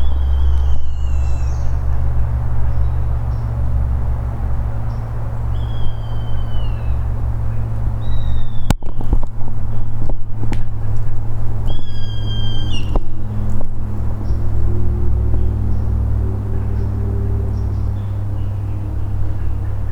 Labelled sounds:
Short-tailed Hawk (Buteo brachyurus)